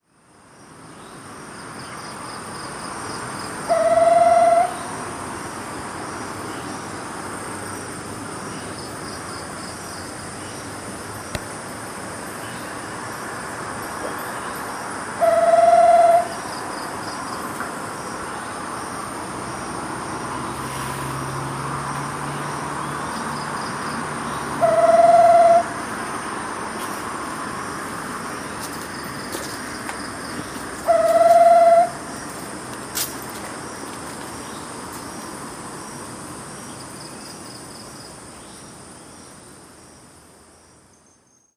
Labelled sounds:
Large Frogmouth (Batrachostomus auritus)
- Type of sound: song
- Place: Kuala Lumpur, Federal Territory of Kuala Lumpur, Malaysia
- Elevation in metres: 50
- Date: 2018-07-28 06:30